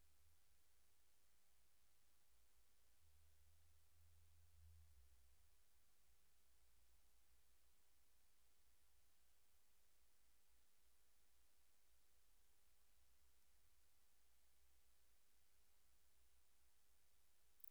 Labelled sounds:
Balkan Saw Bush-cricket (Barbitistes yersini)
- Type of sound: calling song